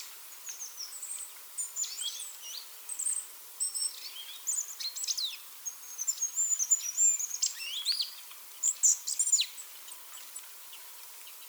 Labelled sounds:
Goldcrest (Regulus regulus)